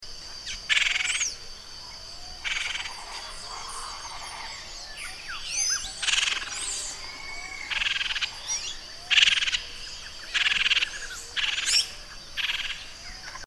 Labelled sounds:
Beautiful Woodpecker (Melanerpes pulcher)
- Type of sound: call
- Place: Bellavista Reserve, Victoria, Caldas, Colombia
- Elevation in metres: 950
- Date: 2011-06-30 07:00
- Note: second call type from one of the pair in XC82504, given in flight. Response to playback